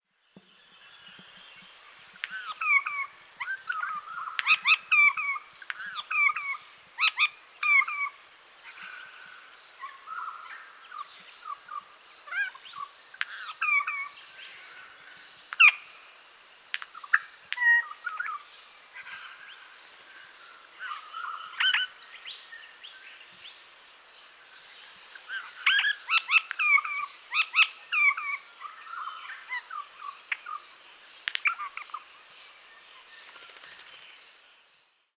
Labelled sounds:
Regent Honeyeater (Anthochaera phrygia)
- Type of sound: call, subsong, bill clicking, mewing calls
- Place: Capertee National Park, New South Wales, Australia
- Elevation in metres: 440
- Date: 2016-09-20 08:30